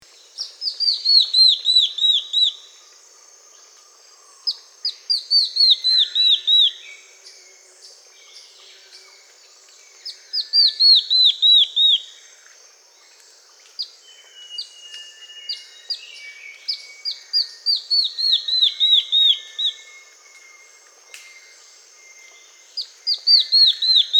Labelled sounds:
Short-billed Leaftosser (Sclerurus rufigularis)
- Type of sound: song
- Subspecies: rufigularis
- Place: Brazil Cristalino Jungle Lodge, MT, Brazil
- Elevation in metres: 250
- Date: 2009-10-07 06:30